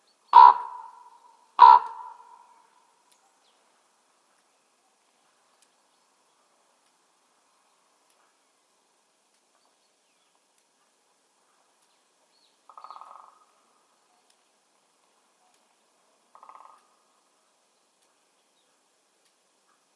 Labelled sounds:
Northern Raven (Corvus corax)
- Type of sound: call